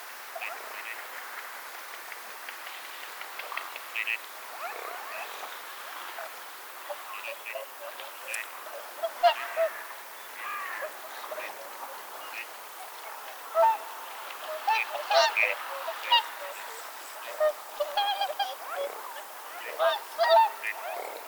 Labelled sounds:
Whooper Swan (Cygnus cygnus)